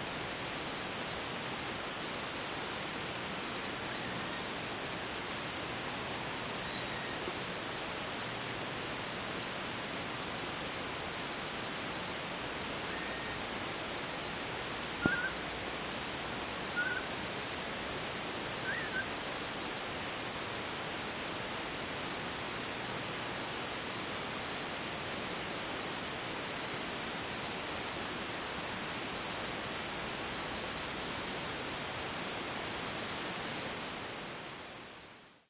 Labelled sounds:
Eurasian Pygmy Owl (Glaucidium passerinum)